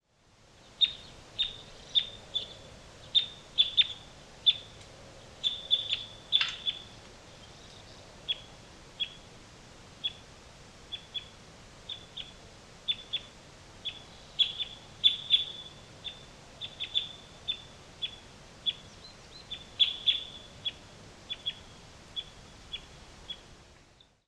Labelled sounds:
Parrot Crossbill (Loxia pytyopsittacus)
- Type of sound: flight call
- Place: Degersjön, Umeå Municipality, Västerbottens län, Sweden
- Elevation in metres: 50
- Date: 2024-03-10 08:00
- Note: SNR 39dB (ISO/ITU), Call type N21